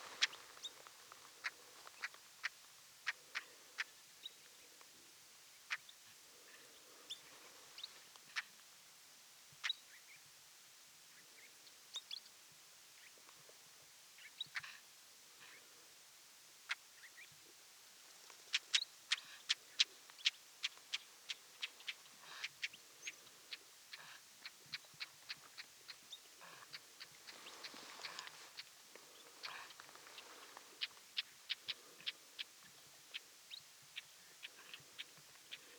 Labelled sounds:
Isabelline Wheatear (Oenanthe isabellina)
- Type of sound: call
- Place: Chandmani, Khovd, Mongolia
- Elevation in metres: 3000
- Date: 2022-08-30 14:00